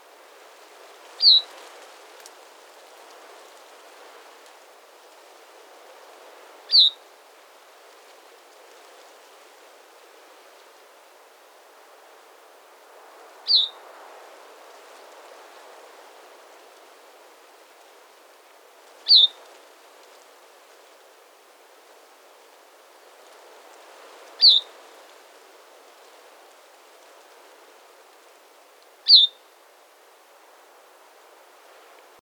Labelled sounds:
Bicknell's Thrush (Catharus bicknelli)
- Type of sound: call